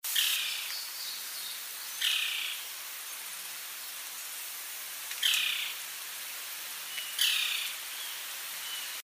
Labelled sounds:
Collared Trogon (Trogon collaris)
- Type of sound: call
- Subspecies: aurantiiventris
- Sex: female
- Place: Reserva Curi-Cancha, Monteverde, Costa Rica
- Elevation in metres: 1500
- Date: 2016-07-30 13:30
- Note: Sitting on a branch over the trail about 25ft from me, taking a break from hunting. Amplified and high pass filter with Audacity